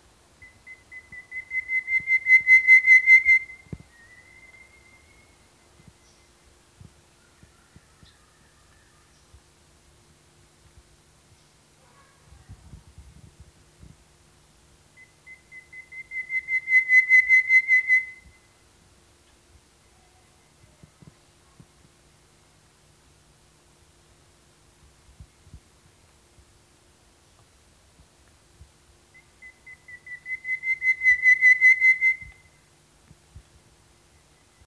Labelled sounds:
Black Pitohui (Melanorectes nigrescens)
- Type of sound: song